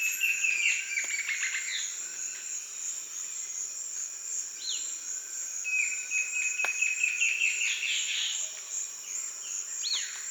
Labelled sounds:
Spix's Warbling Antbird (Hypocnemis striata)
- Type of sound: song